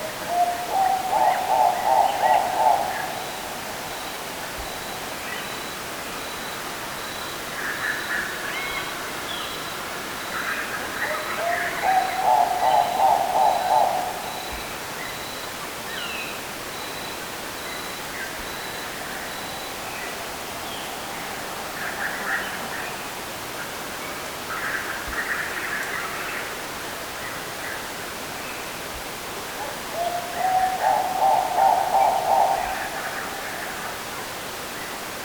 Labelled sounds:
Livingstone's Turaco (Tauraco livingstonii)